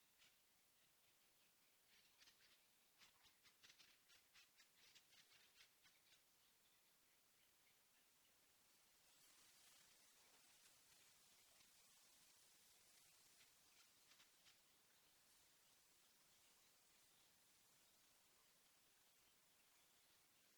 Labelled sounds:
Eurasian Reed Warbler (Acrocephalus scirpaceus)
- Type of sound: song